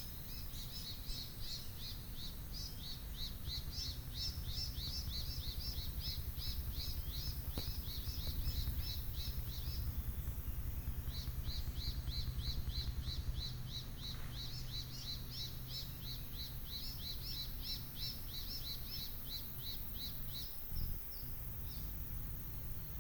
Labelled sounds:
Lesser Greenlet (Pachysylvia decurtata)